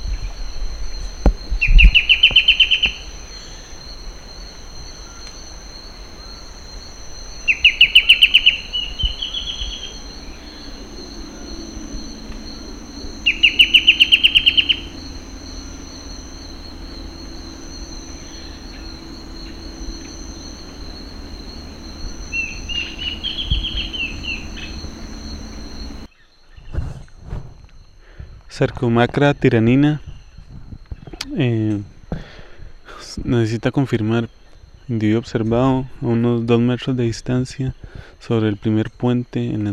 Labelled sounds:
Tinnmaurfugl (Cercomacra tyrannina)
- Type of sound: song